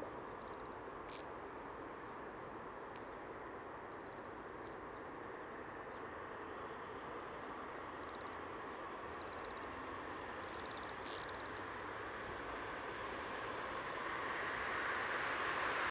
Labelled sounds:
Bohemian Waxwing (Bombycilla garrulus)
- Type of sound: call